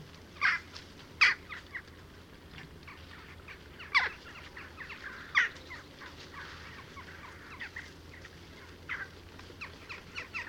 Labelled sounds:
Western Jackdaw (Coloeus monedula)
- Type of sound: call